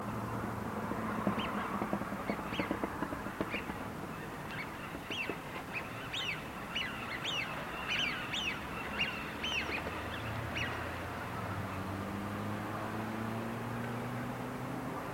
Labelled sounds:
Eurasian Wigeon (Mareca penelope)
- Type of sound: call, nocturnal flight call
- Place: Driel, Overbetuwe, Gelderland, Netherlands
- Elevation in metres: 10
- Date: 2017-03-15 20:50